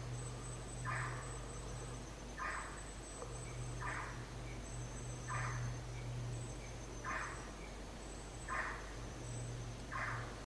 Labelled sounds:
Hornbill Friarbird (Philemon yorki)
- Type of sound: call